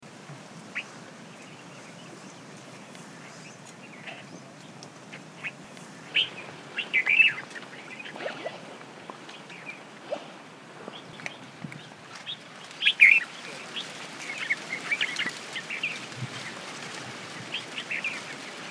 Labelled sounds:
Red-vented Bulbul (Pycnonotus cafer)
- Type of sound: call
- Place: gir national park gujarat india, India
- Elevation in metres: 160
- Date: 2013-01-27 18:00